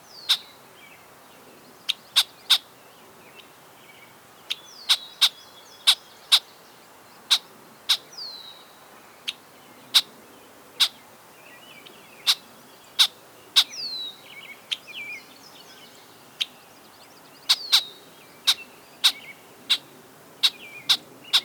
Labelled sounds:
Red-winged Blackbird (Agelaius phoeniceus)